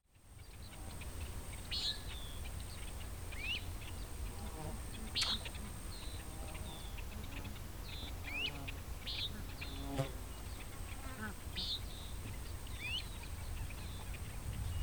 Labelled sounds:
Common Nighthawk (Chordeiles minor)
- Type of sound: flight call, song
- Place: Big Cypress, Collier County, Florida, United States
- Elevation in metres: 1
- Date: 2016-04-28 19:30